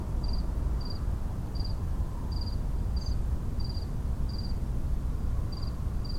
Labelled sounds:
Spotted Flycatcher (Muscicapa striata)
- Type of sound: nocturnal flight call
- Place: Fléron, Liège, Wallonie, Belgium
- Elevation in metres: 200
- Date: 2022-05-11 03:12